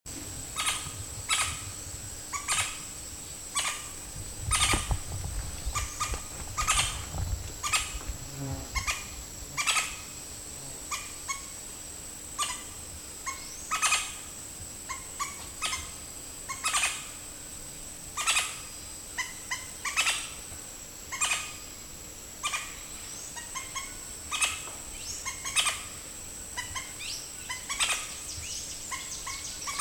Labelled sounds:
Crimson-crested Woodpecker (Campephilus melanoleucos)
- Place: PNN Chiribiquete, cunaré- Amú, Colombia
- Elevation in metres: 350
- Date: 2001-01-02